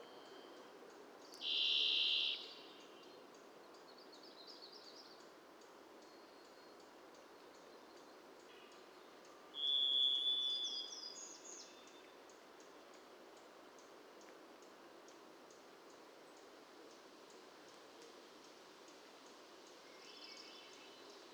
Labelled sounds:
Varied Thrush (Ixoreus naevius)
- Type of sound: song